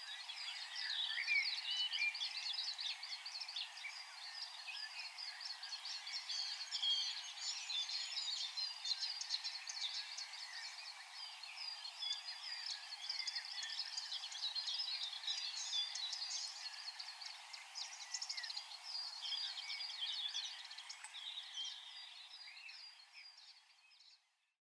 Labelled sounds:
Common Blackbird (Turdus merula)
- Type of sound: song